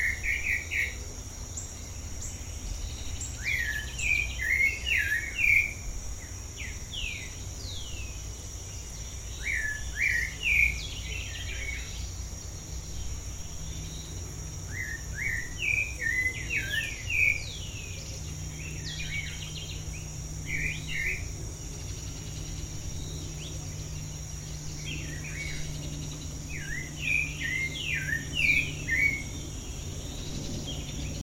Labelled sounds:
Pale-breasted Thrush (Turdus leucomelas)
- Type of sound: song